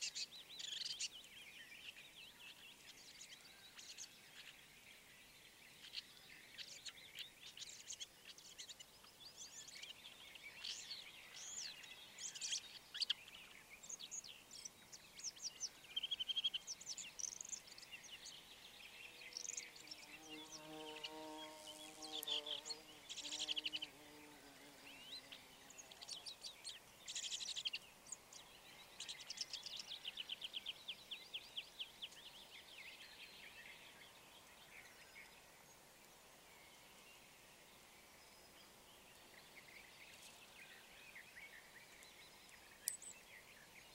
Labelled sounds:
Red-backed Shrike (Lanius collurio)